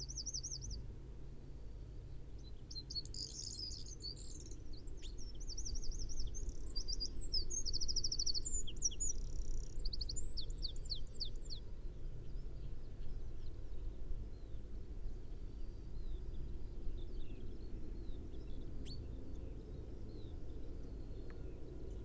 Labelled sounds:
Eurasian Wren (Troglodytes troglodytes)
- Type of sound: song
- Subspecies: troglodytes
- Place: Ryedale District (near Helperthorpe), North Yorkshire, England, United Kingdom
- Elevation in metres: 90
- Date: 2022-03-19 08:00